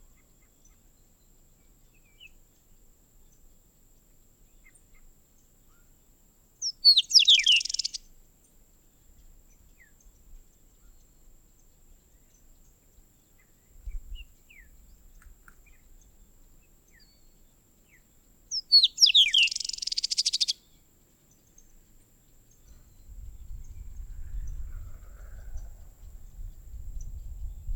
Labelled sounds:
Eastern Meadowlark (Sturnella magna)